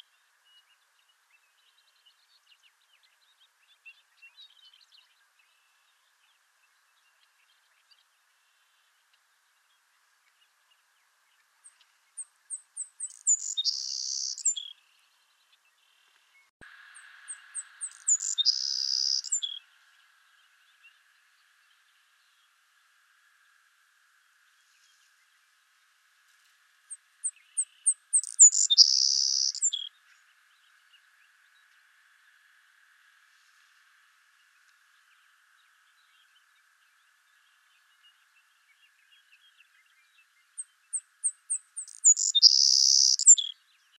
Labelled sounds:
Savannah Sparrow (Passerculus sandwichensis)
- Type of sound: song